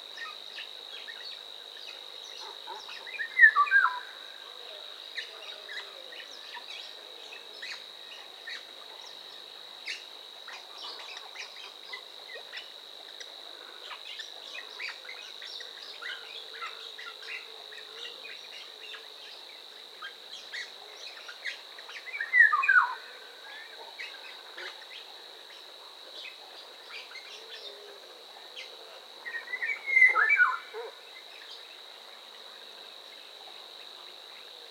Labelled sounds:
Eurasian Golden Oriole (Oriolus oriolus)
- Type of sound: song